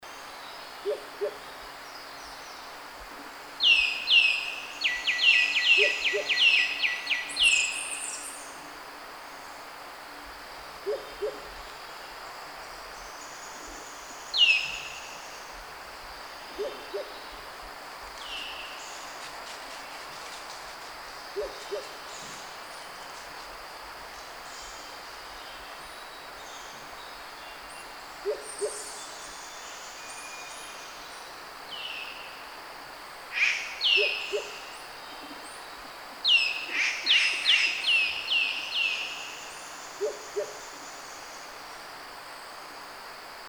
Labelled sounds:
Azure-hooded Jay (Cyanolyca cucullata)
- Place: Cusuco National Park, Honduras
- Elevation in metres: 1850
- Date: 2021-05-30 06:00